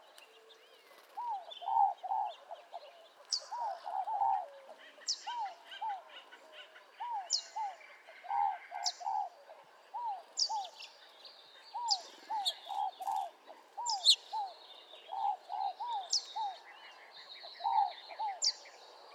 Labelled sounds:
Inca Dove (Columbina inca)